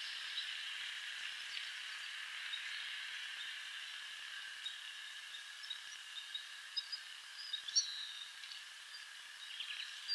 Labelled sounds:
Lawrence's Goldfinch (Spinus lawrencei)